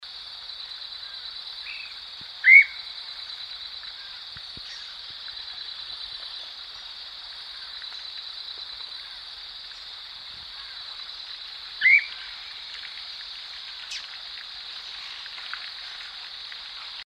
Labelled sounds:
Streamer-tailed Tyrant (Gubernetes yetapa)
- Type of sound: call
- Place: Posse dos Coqueiros - Areal - RJ, Brazil
- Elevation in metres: 450
- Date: 2008-06-08 08:15